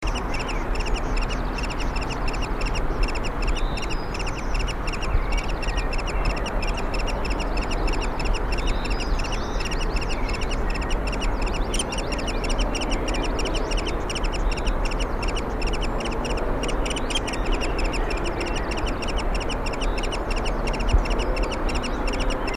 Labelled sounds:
Leiderspett (Picoides scalaris)
- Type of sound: call
- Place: Botanical Garden UNAM, Mexico
- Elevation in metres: 2300
- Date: 2006-05-30 8:30
- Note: lot of noise